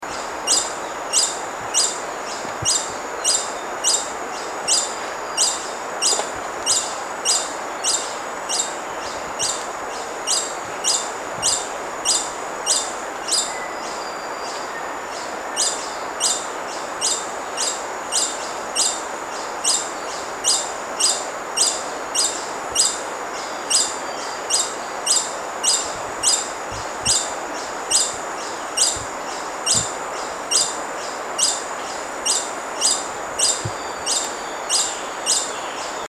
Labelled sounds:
Long-billed Hermit (Phaethornis longirostris)
- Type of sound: song
- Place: Puntarenas, Costa Rica
- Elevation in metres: 260
- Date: 2019-07-26 06:30